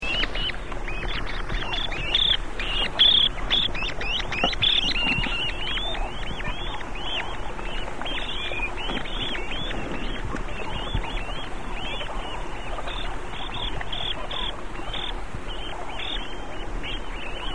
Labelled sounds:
Baird's Sandpiper (Calidris bairdii)
- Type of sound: call
- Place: Laguna Colorada, Potosí, Bolivia
- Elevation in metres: 4232
- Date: 1994-04-15 11:00